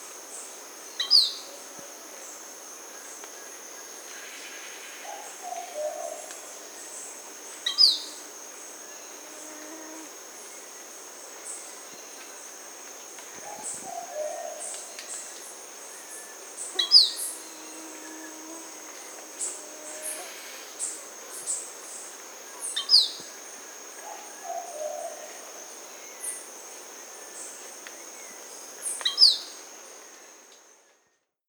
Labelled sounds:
Striolated Manakin (Machaeropterus striolatus)
- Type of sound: song
- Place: Reserva Natural La Isla Escondida, Orito, Putumayo, Colombia
- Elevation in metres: 850
- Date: 2019-01-04 09:00